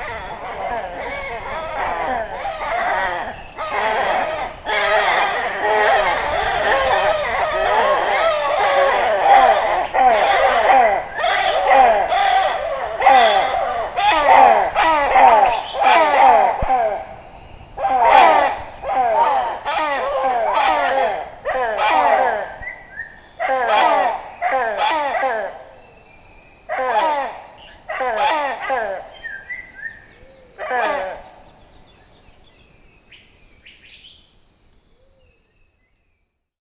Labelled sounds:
Rufous Hornbill (Buceros hydrocorax)
- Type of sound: call